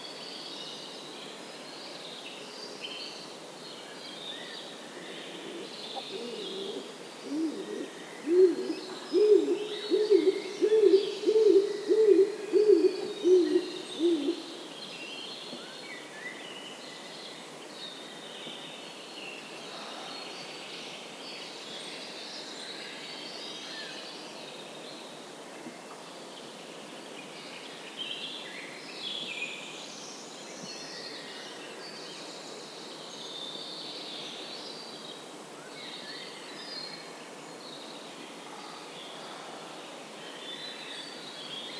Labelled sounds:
Stock Dove (Columba oenas)
- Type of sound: song